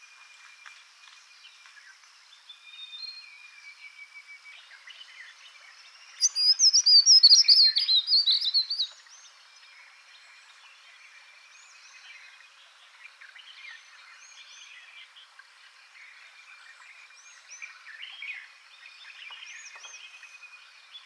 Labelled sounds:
Verditer Flycatcher (Eumyias thalassinus)
- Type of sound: song